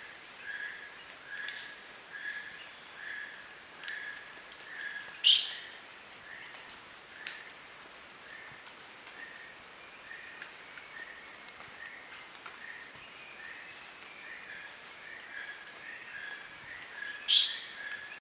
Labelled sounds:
Olivaceous Flatbill (Rhynchocyclus olivaceus)
- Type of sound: call